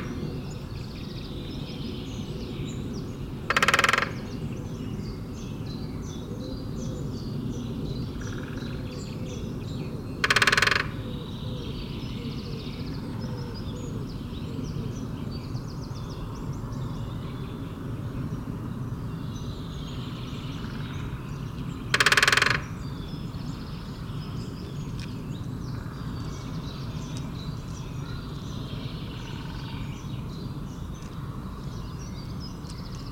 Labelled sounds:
Great Spotted Woodpecker (Dendrocopos major)
- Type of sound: drumming